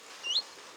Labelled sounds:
Willow Warbler (Phylloscopus trochilus)
- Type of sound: call
- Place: Île-de-Sein, Finistère, Bretagne, France
- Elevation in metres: 0
- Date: 2020-09-01 08:00